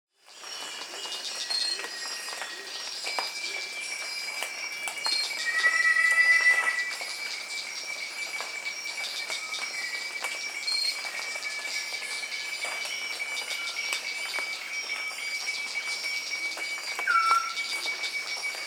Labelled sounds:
Banded Yellow Robin (Gennaeodryas placens)
- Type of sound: song, call?
- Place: Gobe ridge, Kikori basin, Southern Highlands Province, Papua New Guinea
- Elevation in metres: 890
- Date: 2018-02-12 06:25